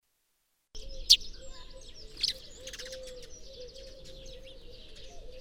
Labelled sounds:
Eurasian Tree Sparrow (Passer montanus)
- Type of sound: call
- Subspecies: montanus
- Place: Ryedale District (near Helperthorpe), North Yorkshire, England, United Kingdom
- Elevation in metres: 80
- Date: 2018-04-26 04:16